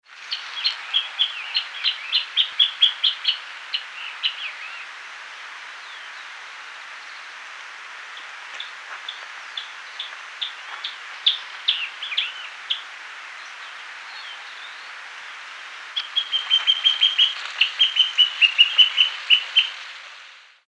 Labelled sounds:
Rufous-sided Crake (Laterallus melanophaius)
- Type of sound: song
- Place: Vuelta de Obligado, San Pedro, Buenos Aires, Argentina
- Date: 2004-10-02